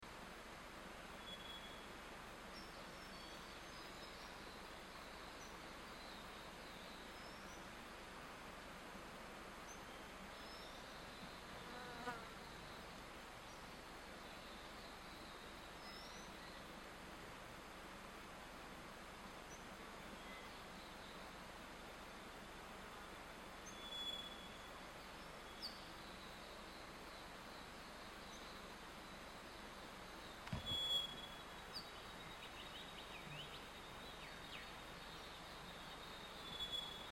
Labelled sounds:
Olive Whistler (Pachycephala olivacea)
- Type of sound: call
- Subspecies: olivacea
- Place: Wirrawilla Rainforest walk, Toolangi, Victoria, Australia
- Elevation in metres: 650
- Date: 2016-01-03 12:00